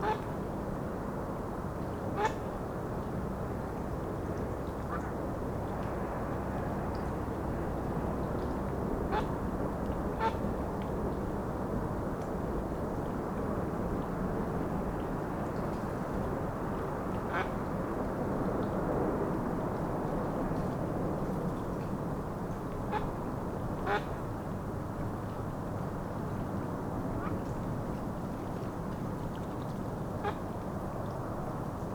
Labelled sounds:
Mallard (Anas platyrhynchos)
- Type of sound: call